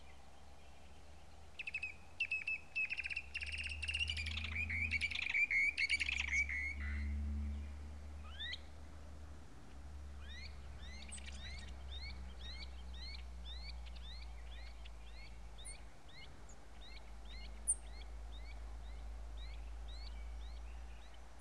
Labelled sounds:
Short-billed Dowitcher (Limnodromus griseus)
- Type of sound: alarm call, song
- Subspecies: caurinus
- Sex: male
- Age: adult
- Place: Crag Lake, Tagish, Yukon, Canada
- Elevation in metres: 800
- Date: 2022-05-16 14:00
- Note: Song followed by a series of alarm calls. Known breeding site